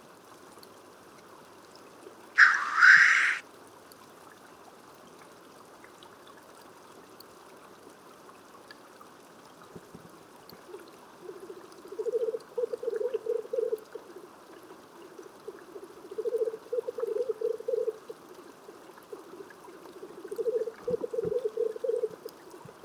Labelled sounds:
Black Grouse (Lyrurus tetrix)
- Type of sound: song